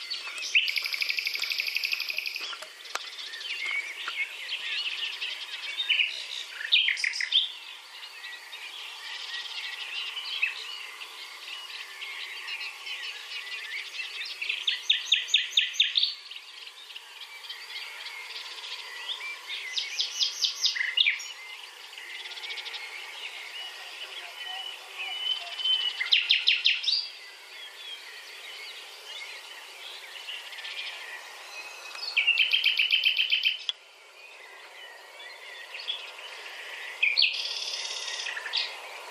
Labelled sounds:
Common Nightingale (Luscinia megarhynchos)
- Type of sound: song
- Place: Arrondissement de Reims (near Val-de-Vesle), Marne, Grand Est, France
- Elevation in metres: 90
- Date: 2022-05-22 10:30